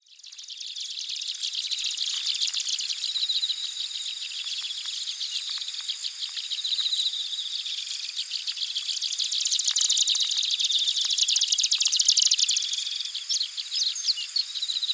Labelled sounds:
Marsh Grassbird (Helopsaltes pryeri)
- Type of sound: song
- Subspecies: pryeri
- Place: Sasagawa Station (near Tonosho), Chiba Prefecture, Japan
- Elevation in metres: 0
- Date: 2014-08-24 09:30